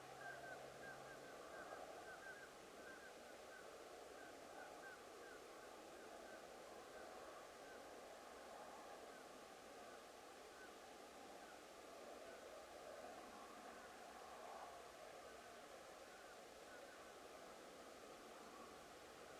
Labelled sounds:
Common Scoter (Melanitta nigra)
- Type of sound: nocturnal flight call